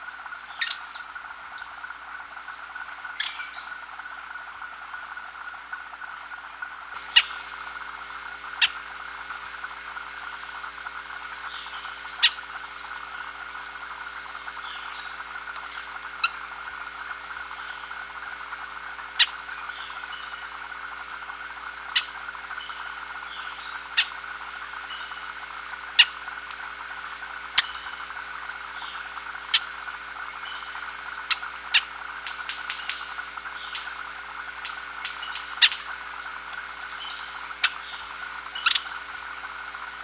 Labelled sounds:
Pinto's Spinetail (Synallaxis infuscata)